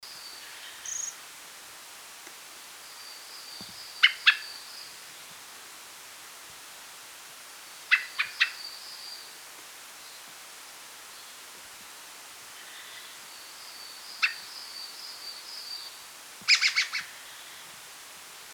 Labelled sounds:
Black-throated Thrush (Turdus atrogularis)
- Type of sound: call
- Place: Chele La, Haa, Bhutan
- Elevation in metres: 3800
- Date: 2019-11-18 06:34